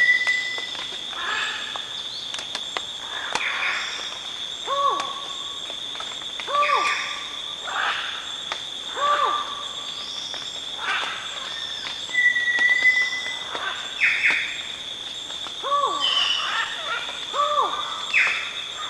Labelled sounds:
Collared Forest Falcon (Micrastur semitorquatus)
- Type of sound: call